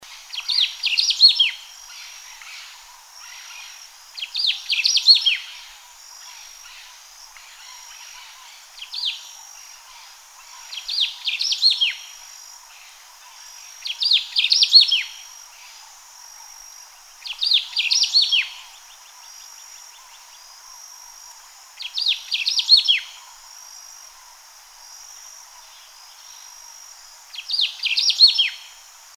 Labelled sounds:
Black-throated Saltator (Saltatricula atricollis)
- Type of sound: canto
- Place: Área 7 - Consultoria Terracal, Guadalupe-PI, Piauí, Brazil
- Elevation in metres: 135
- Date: 2015-03-22 07:00